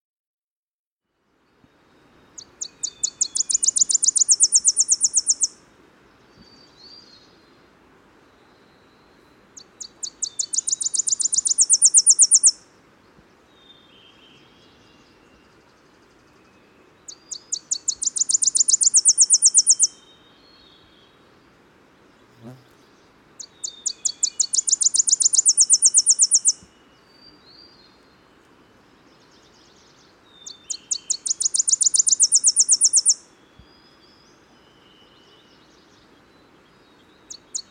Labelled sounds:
Tennessee Warbler (Leiothlypis peregrina)
- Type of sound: song
- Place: Fraser-Fort George G (near Mackenzie), Fraser-Fort George, British Columbia, Canada
- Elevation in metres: 1300
- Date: 2018-07-08 09:30
- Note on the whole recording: Bird calling from mid-story in mixed forest just below the sub-alpine